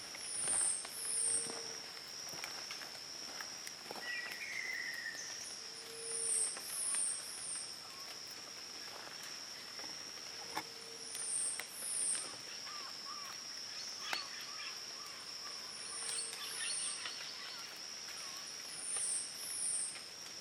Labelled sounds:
Pectoral Sparrow (Arremon taciturnus)
- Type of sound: song
- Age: adult
- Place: Cidelândia, Reserva da Suzano, Maranhão: BR, Brazil
- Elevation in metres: 320
- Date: 2022-12-03 8:01
- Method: in the hand